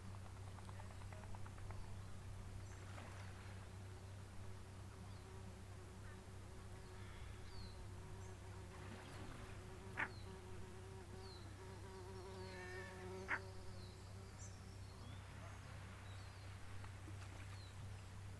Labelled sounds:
Red-breasted Merganser (Mergus serrator)
- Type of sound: alarm call